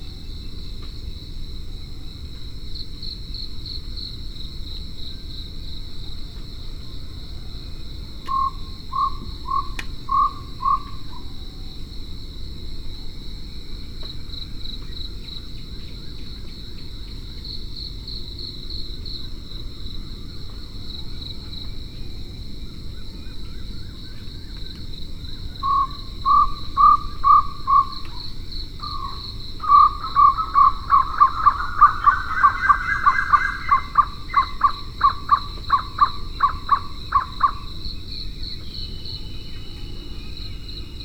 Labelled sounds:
Jungle Owlet (Glaucidium radiatum)
- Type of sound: call